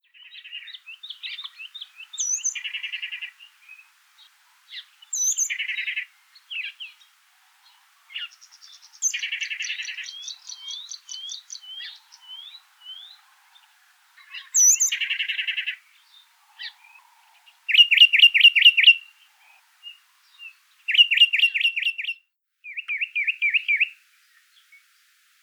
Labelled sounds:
Ashy Tit (Melaniparus cinerascens)